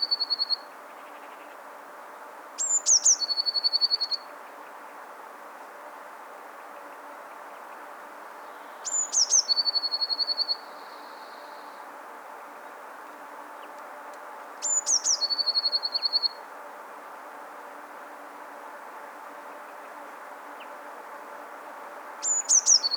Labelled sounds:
Eurasian Blue Tit (Cyanistes caeruleus)